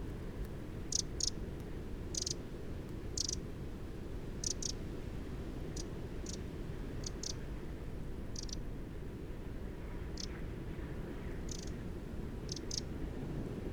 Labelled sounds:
Eurasian Wren (Troglodytes troglodytes)
- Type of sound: call
- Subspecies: troglodytes
- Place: Ryedale District (near West Lutton), North Yorkshire, England, United Kingdom
- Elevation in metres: 100
- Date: 2022-01-19 07:45